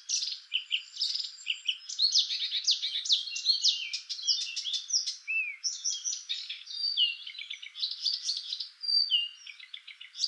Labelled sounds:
Blyth's Reed Warbler (Acrocephalus dumetorum)
- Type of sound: song